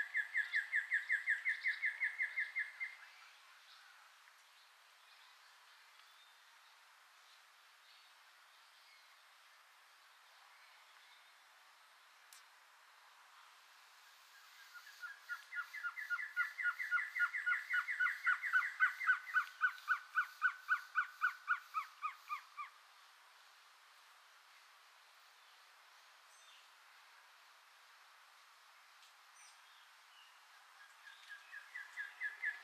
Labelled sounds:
Buff-throated Woodcreeper (Xiphorhynchus guttatus)